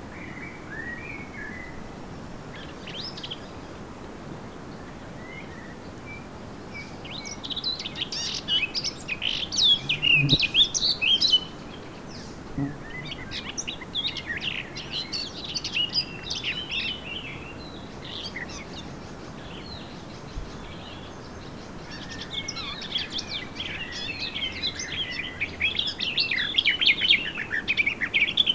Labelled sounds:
Eurasian Blackcap (Sylvia atricapilla)
- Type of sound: song